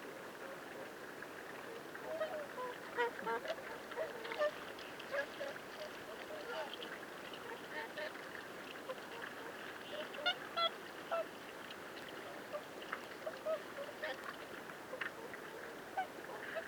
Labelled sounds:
Whooper Swan (Cygnus cygnus)
- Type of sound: call